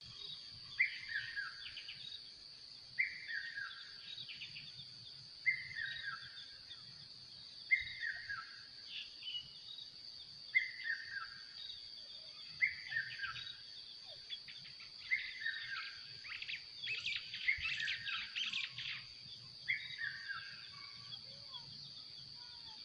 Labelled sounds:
Red-chested Cuckoo (Cuculus solitarius)
- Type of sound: song
- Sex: male
- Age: adult
- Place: Mandegee farm, oloitoktok, Kenya
- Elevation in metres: 1500
- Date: 2021-11-03 18:39